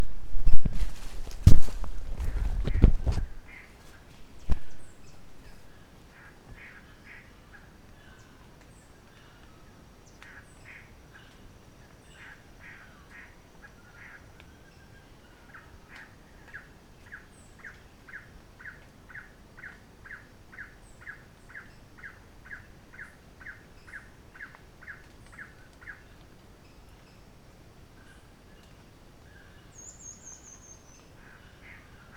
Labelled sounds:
Grey Antbird (Cercomacra cinerascens)
- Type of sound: song
- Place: Peru
- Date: 2009-07-28